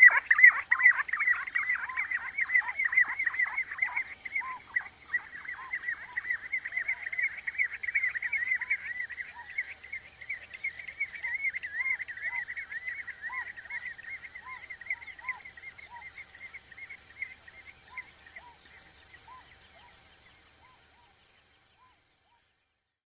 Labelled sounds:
Common Ringed Plover (Charadrius hiaticula)
- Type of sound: song